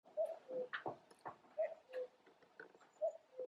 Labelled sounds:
Common Cuckoo (Cuculus canorus)
- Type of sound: song
- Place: Inarzo, Provincia di Varese, Lombardia, Italy
- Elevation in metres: 240
- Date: 2017-05-16 09:00